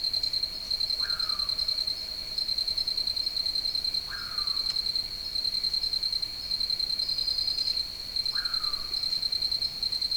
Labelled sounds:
Ocellated Poorwill (Nyctiphrynus ocellatus)
- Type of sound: song